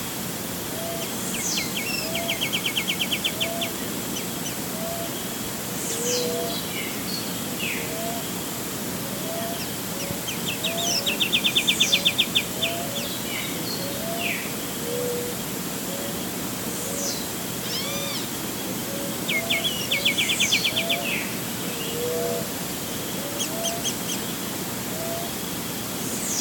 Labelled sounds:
White-winged Becard (Pachyramphus polychopterus)